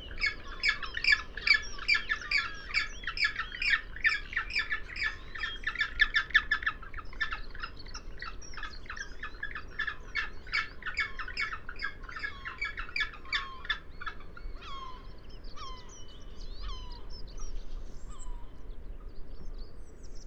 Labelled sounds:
Yellow-eyed Penguin (Megadyptes antipodes)
- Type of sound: song